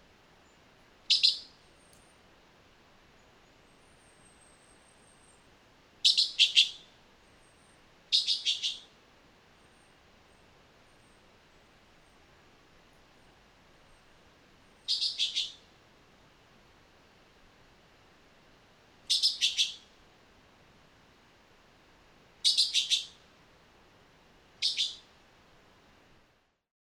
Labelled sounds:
Yellow-billed Blue Magpie (Urocissa flavirostris)
- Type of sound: call